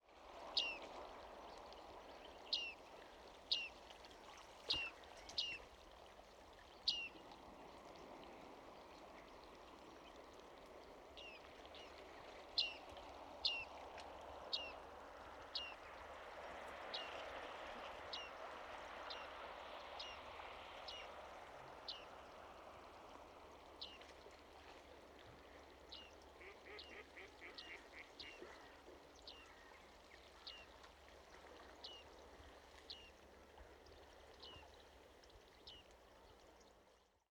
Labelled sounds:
Bearded Reedling (Panurus biarmicus)
- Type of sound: call, flight call
- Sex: female
- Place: Mörbylånga Municipality, Kalmar län, Sweden
- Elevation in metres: 0
- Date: 2022-11-03 08:30